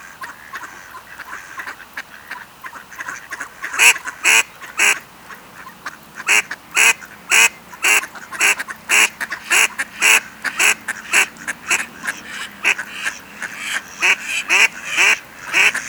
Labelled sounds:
Mallard (Anas platyrhynchos)